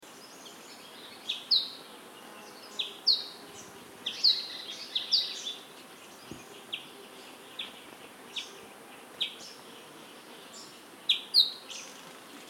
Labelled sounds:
Amethyst Sunbird (Chalcomitra amethystina)
- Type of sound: call
- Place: Gwassi Hills, Kenya
- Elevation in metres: 2200
- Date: 2015-10-28 10:25